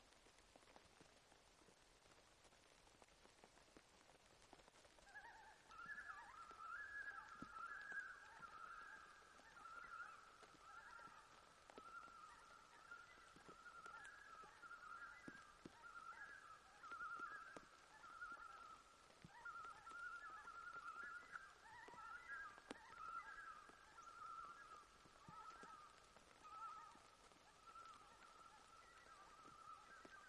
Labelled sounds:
Common Loon (Gavia immer)
- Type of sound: call
- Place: Nutuvukti Lake North, Alaska, United States
- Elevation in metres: 206
- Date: 2014-07-11